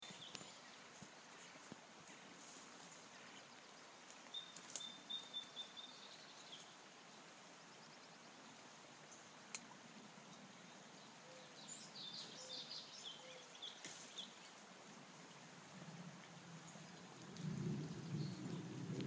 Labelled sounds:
Abert's Towhee (Melozone aberti)
- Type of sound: song
- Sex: male
- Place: Bouse, La Paz County, Arizona, United States
- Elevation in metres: 240
- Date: 2015-03-31 10:30
- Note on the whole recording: This is unfortunately a very poor quality recording but I uploaded it due to its rather strange nature. As our group approached the area where this bird was singing we heard what we thought were snippets of a Northern Cardinal song which drew our interest (Cardinals have been detected at or near this location before but they are certainly rare enough to make it of significant interest, if for no other reason than they have a beautiful song and we don't get to hear them much in western AZ). As we got closer we realized that an Abert's Towhee was singing from the exact location as these Cardinal like notes were coming from, about 25-30 meters away on a small island in fairly dense cottonwood/willow riparian vegetation along the Bill Williams River. We considered the fact that there were two birds but as the Cardinal-like notes always immediately followed the Abert's Towhee's song without fail, it became clear that the Towhee had incorporated these notes onto the end of its song. Many of our group have spent a lot of time in the desert and around Abert's Towhees and none of us had ever heard this particular song variant before. The bird would usually add 3 of these clearer more musical notes onto the end of the song and it is most easily heard at 0:13, 0:48, 1:09, 1:19, 1:29, 1:40, 1:54, and 2:04. Other times it only adds a single note at the end